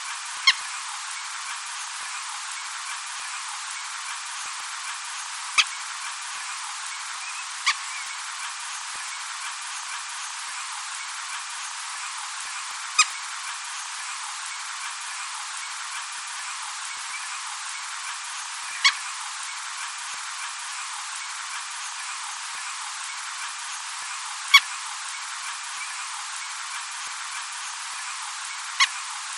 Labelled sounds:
Black-tailed Godwit (Limosa limosa)
- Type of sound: call
- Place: Labenne, Landes forest, Aquitaine, France
- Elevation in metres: 0
- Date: 2013-11-28 12:00